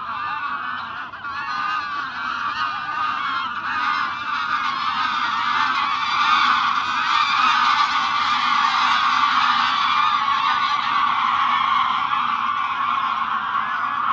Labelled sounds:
Greylag Goose (Anser anser)
- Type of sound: flight call